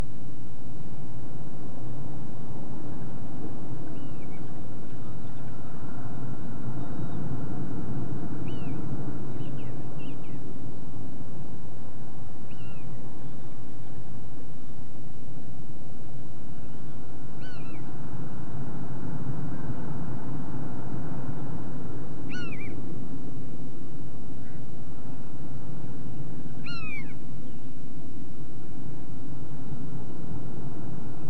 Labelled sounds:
Common Buzzard (Buteo buteo)
- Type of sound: flight call
- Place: Tacumshane, Wexford, County Wexford, Ireland
- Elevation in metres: 0
- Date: 2022-01-25 08:00